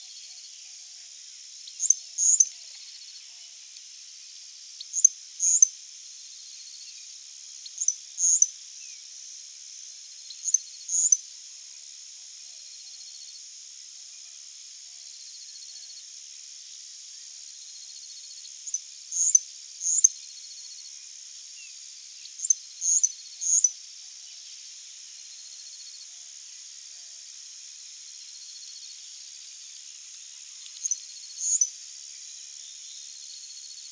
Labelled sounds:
Russet Bush Warbler (Locustella mandelli)
- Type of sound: song
- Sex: male
- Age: adult
- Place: Potasali, India
- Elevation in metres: 110
- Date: 2024-02-15 07:00